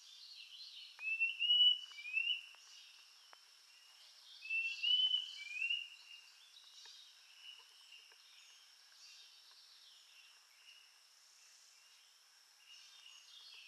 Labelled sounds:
Greater Pewee (Contopus pertinax)